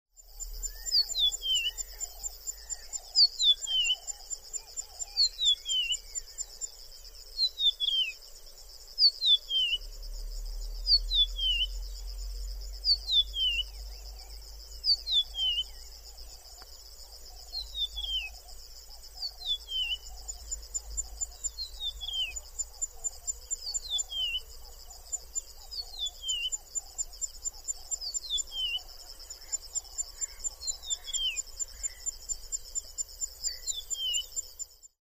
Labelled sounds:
Short-winged Cisticola (Cisticola brachypterus)
- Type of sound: song
- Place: Pian Upe National Park, Uganda
- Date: 2022-06-13 17:30